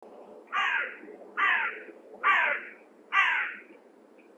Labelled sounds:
Carrion Crow (Corvus corone)
- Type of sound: call
- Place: Augsburg, Siebenbrunn-Süd north, Germany
- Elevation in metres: 500
- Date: 2017-09-27 18:30